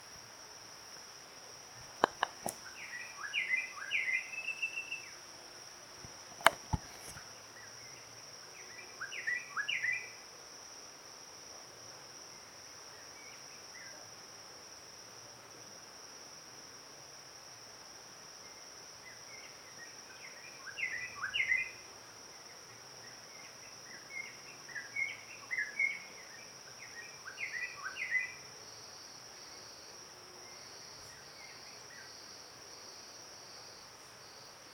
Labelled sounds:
Rüppell's Robin-Chat (Cossypha semirufa)
- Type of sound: song
- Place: Naro Maro River Lodge, Kenya
- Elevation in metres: 2155
- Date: 2023-04-07 17:30